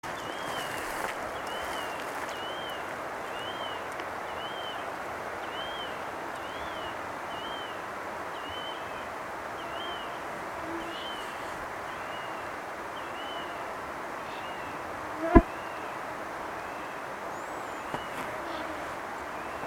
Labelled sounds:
Siberian Nuthatch (Sitta arctica)
- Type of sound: call
- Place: Momskiy Natsional'nyy Ulus, Sakha Republic, Russian Federation
- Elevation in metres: 340
- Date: 2021-07-08 07:30